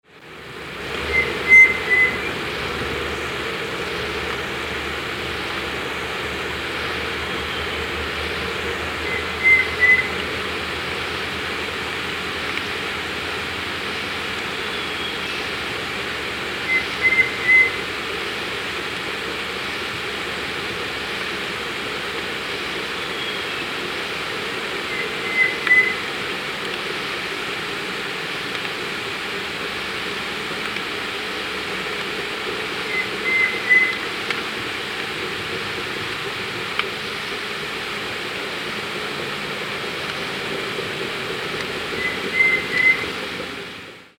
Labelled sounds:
Yellow-breasted Antpitta (Grallaria flavotincta)
- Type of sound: song
- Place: Pichincha: near turnoff to Tandayapa, Ecuador
- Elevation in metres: 1500
- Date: 1996-01-27 06:55